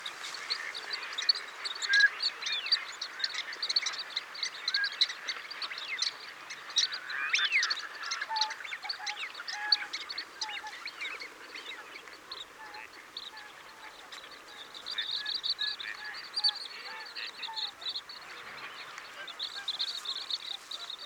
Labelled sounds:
Little Stint (Calidris minuta)
- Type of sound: flight call
- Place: Zavkhan, Uvs, Mongolia
- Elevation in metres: 1100
- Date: 2022-09-05 18:30